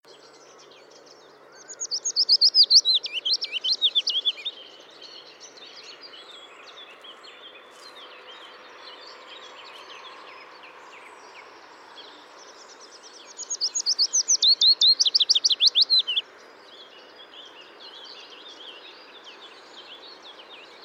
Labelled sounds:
Willow Warbler (Phylloscopus trochilus)
- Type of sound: song
- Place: Geel, Antwerpen, Vlaanderen, Belgium
- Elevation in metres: 10
- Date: 2020-05-07 08:00